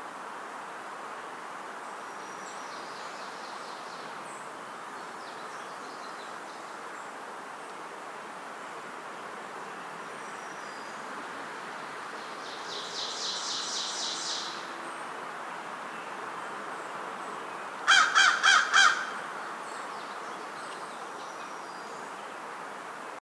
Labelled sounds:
American Crow (Corvus brachyrhynchos)
- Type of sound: call